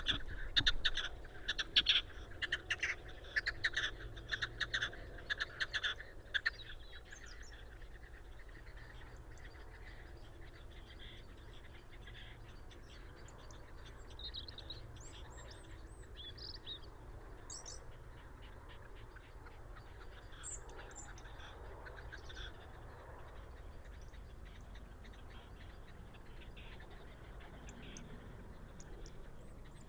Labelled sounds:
Red-legged Partridge (Alectoris rufa)
- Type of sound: call
- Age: adult
- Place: Ryedale District (near West Lutton), North Yorkshire, England, United Kingdom
- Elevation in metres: 90
- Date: 2010-10-10 06:49
- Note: Red-legged partridge call ... dpa 4060s in parabolic to MixPre3 ... not edited ... background noise